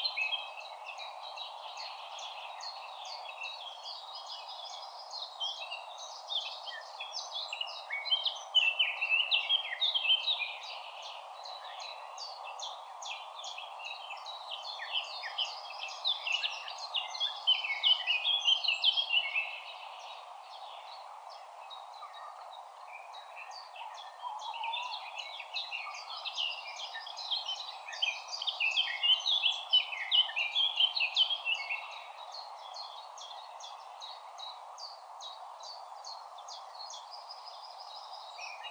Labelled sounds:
Eurasian Blackcap (Sylvia atricapilla)
- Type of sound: song